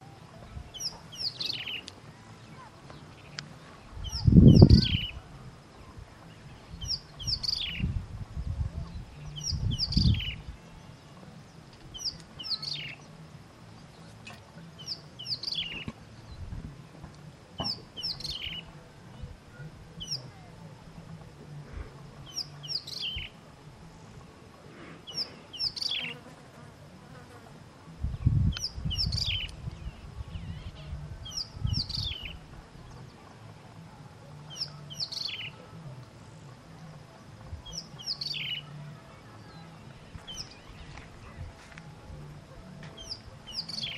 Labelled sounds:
Rattling Cisticola (Cisticola chiniana)
- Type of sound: song
- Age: adult
- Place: Mandegee farm, oloitoktok, Kenya
- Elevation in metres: 1500
- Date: 2021-01-02